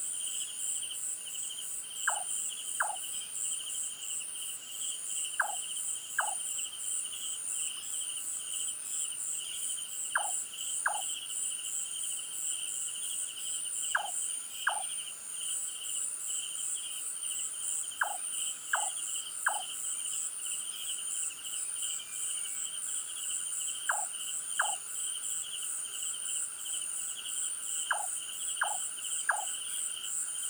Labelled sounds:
Large-tailed Nightjar (Caprimulgus macrurus)
- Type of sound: song